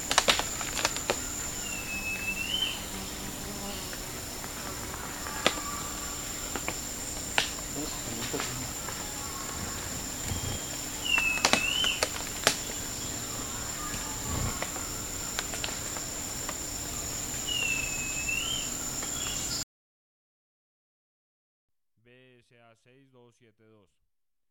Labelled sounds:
Fuscous Flycatcher (Cnemotriccus fuscatus)